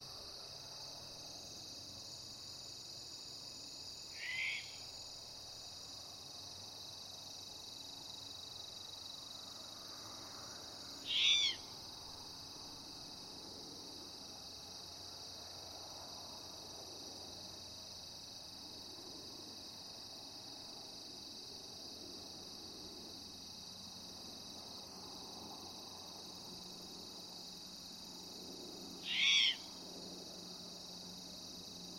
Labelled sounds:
Great Horned Owl (Bubo virginianus)
- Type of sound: call
- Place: Battelle Darby Creek Metro Park--South of Darby Dan Loop, United States
- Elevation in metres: 270
- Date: 2012-08-15